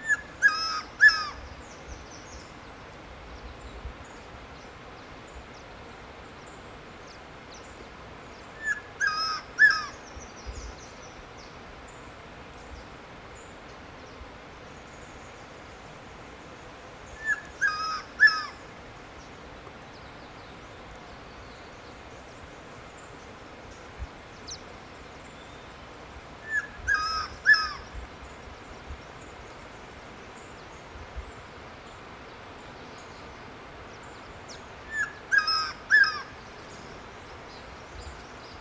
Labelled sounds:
Chestnut-crowned Antpitta (Grallaria ruficapilla)
- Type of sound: song